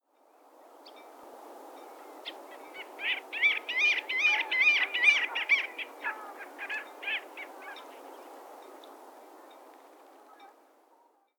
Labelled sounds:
Marbled Godwit (Limosa fedoa)
- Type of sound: call
- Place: Morro Bay State Park Campground (near Morro Bay), San Luis Obispo County, California, United States
- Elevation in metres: 0
- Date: 2020-02-19 17:01